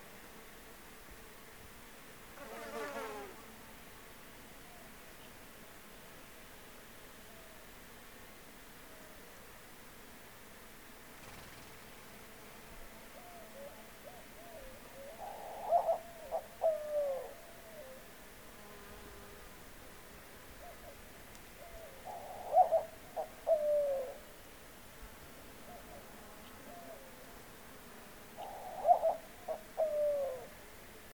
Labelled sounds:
White-winged Dove (Zenaida asiatica)